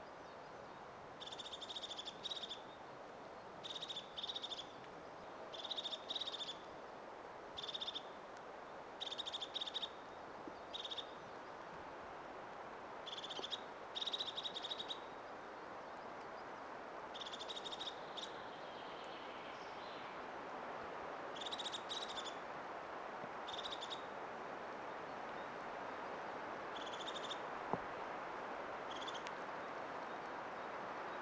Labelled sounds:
European Crested Tit (Lophophanes cristatus)
- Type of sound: alarm call